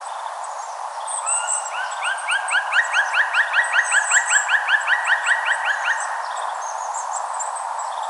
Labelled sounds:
Black Woodpecker (Dryocopus martius)
- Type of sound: song
- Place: Augsburg, Siebentischwald, (EHW), Germany
- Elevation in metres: 500
- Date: 2014-01-12